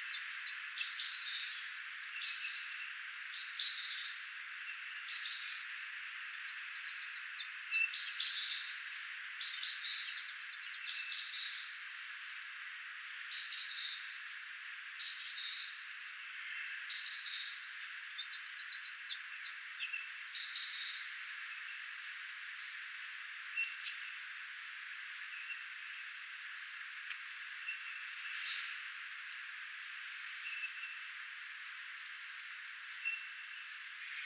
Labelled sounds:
Eurasian Blue Tit (Cyanistes caeruleus)
- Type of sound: song